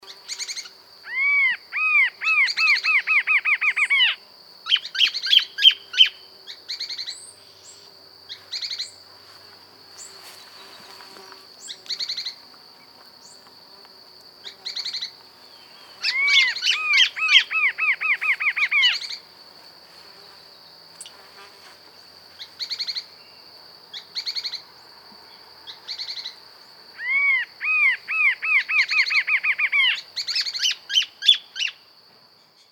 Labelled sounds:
Rufous-capped Antshrike (Thamnophilus ruficapillus)
- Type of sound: song
- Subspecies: ruficapillus
- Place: Intervales State Park. Residential area, Brazil
- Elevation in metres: 830
- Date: 2004-04-05 10:28
- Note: Low scrub. Song by male after playback